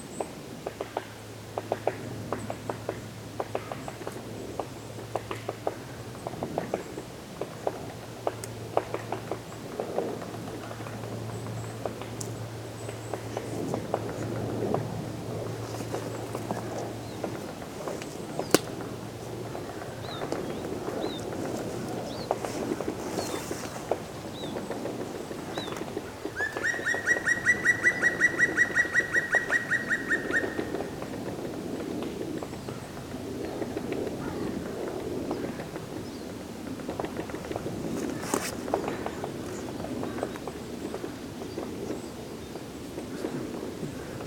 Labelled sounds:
Black Woodpecker (Dryocopus martius)
- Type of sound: call